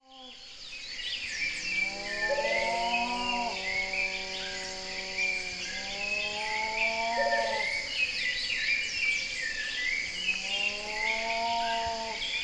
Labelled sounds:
Rufescent Tiger Heron (Tigrisoma lineatum)
- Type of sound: song
- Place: Parque Natural Augusto Rushi, São José dos Campos, SP, Brazil
- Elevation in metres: 750
- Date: 2020-09-28 06:00